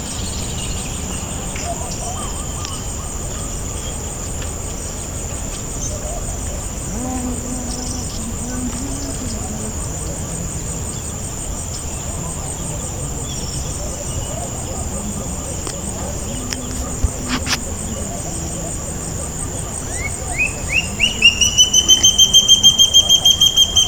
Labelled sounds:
Gabar Goshawk (Micronisus gabar)